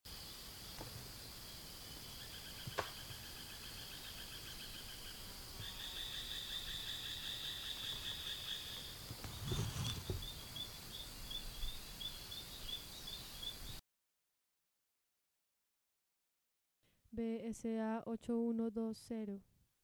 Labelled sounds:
Golden-olive Woodpecker (Colaptes rubiginosus)
- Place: Vereda El Laurel, Hacienda Termópilas, Colombia
- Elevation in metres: 2250
- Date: 2002-03-20